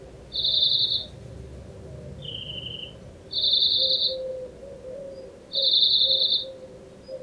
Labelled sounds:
European Greenfinch (Chloris chloris)
- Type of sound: song
- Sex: male
- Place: Arrondissement de Lyon (near Champagne-au-Mont-d'Or), Rhône, Auvergne-Rhône-Alpes, France
- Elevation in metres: 280
- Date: 2024-02-18 08:00